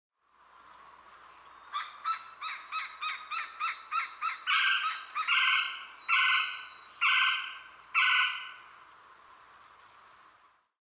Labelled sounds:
Gila Woodpecker (Melanerpes uropygialis)
- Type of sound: call
- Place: Patagonia - Sonoita Creek Preserve, Santa Cruz county, Arizona, United States
- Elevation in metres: 1200
- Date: 2012-03-28 15:01